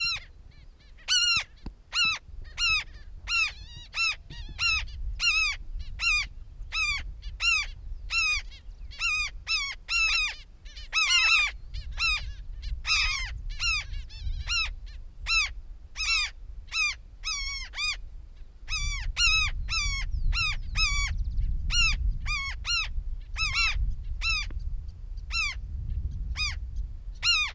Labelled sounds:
Large-billed Tern (Phaetusa simplex)
- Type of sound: alarm call, flight call
- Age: adult
- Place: Bancos del caraballo, Argentina
- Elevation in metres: 0
- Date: 2020-12-27 07:30